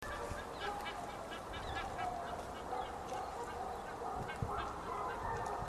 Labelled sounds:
Egyptian Goose (Alopochen aegyptiaca)
- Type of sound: flight call
- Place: Neuenheimer Feld, Rhein-Neckar-Kreis (near Heidelberg), Karlsruhe, Baden-Württemberg, Germany
- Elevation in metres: 110
- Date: 2019-01-02 09:25